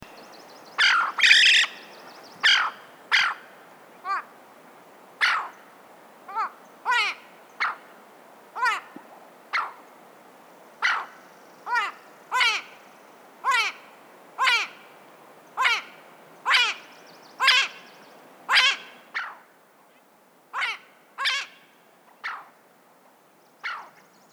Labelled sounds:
Verreaux's Monal-Partridge (Tetraophasis obscurus)
- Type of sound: song
- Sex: male
- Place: below Mengbishan, Sichuan, China
- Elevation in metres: 4100
- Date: 2013-06-01 15:45
- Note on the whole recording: Same bird as on XC161186, XC161187 - the three recordings were made in sequence